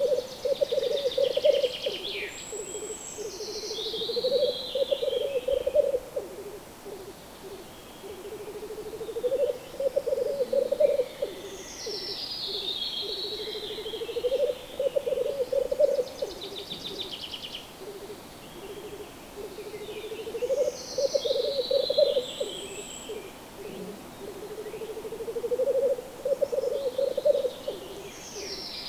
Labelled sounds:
Black Grouse (Lyrurus tetrix)
- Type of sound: song